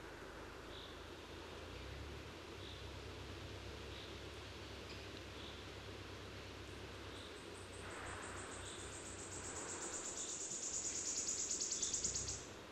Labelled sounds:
Wood Warbler (Phylloscopus sibilatrix)